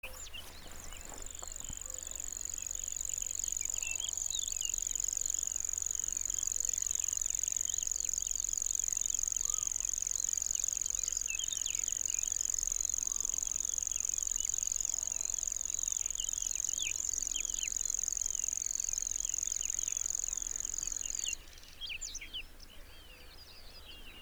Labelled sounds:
Common Grasshopper Warbler (Locustella naevia)
- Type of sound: song
- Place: Kilemarskiy Rayon, Mari El Republic, Russian Federation
- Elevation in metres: 90
- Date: 2018-05-17 03:00